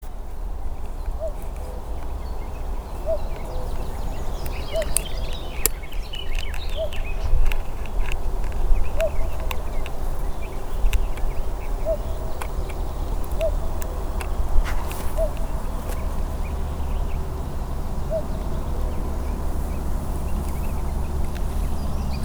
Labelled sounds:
Common Cuckoo (Cuculus canorus)
- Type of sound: song
- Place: Medvedevskiy rayon, Respublika Mariy El, Russian Federation
- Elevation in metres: 140
- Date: 2016-06-05 17:30